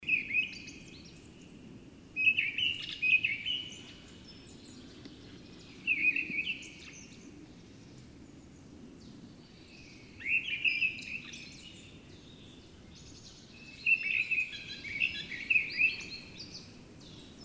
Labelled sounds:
Mistle Thrush (Turdus viscivorus)
- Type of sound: song
- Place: Francheville, Côte-d'Or, Bourgogne, France
- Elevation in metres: 460
- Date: 2015-03-10 09:00